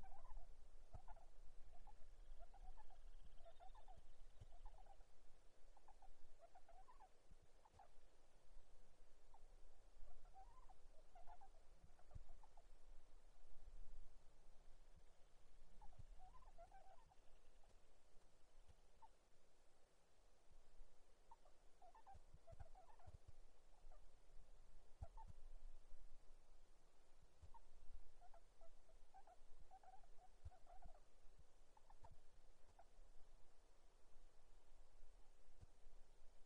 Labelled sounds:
Tundra Swan (Cygnus columbianus)
- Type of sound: call